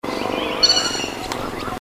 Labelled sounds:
Greater Flameback (Chrysocolaptes guttacristatus)
- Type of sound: call
- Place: Kaeng Krachan National Park Head Quarters, Phetchaburi, Thailand
- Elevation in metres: 140
- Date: 2012-01-26
- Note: one call from a bird in dry deciduous forest next to the road